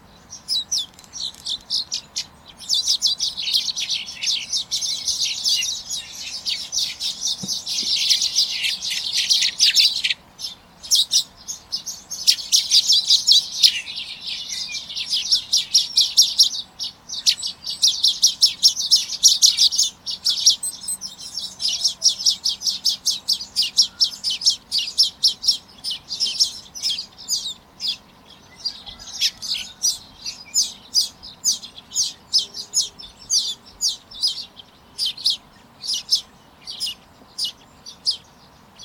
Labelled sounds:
Asian Golden Weaver (Ploceus hypoxanthus)
- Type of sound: subsong